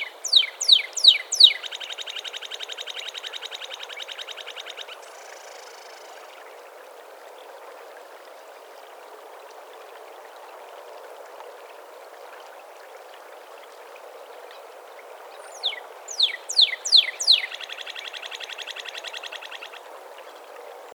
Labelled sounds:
Northern Cardinal (Cardinalis cardinalis)
- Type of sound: song